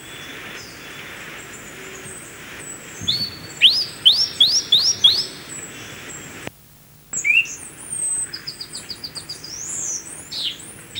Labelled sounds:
White-rimmed Brushfinch (Atlapetes leucopis)
- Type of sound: song